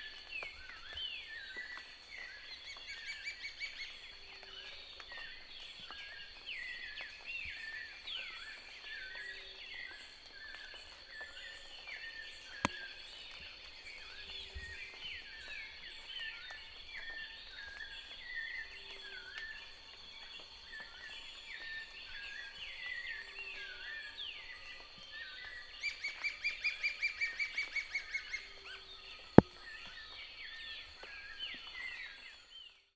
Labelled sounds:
Planalto Woodcreeper (Dendrocolaptes platyrostris)
- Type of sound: song